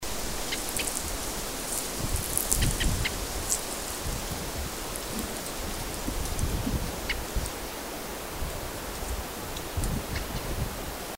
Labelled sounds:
Black-throated Thrush (Turdus atrogularis)
- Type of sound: call
- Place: Jungle Lore Birding Lodge, Pangot, Uttarakhand, India
- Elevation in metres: 1700
- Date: 2011-03-02